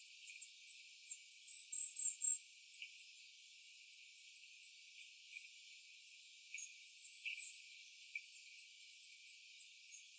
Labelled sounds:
Goldcrest (Regulus regulus)
- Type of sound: call